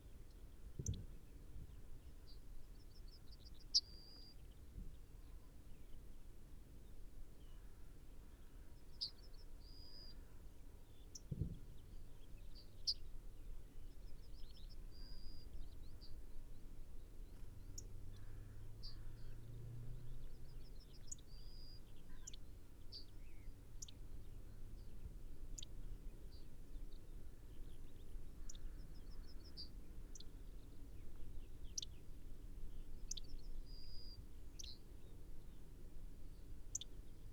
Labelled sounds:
Yellowhammer (Emberiza citrinella)
- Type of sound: call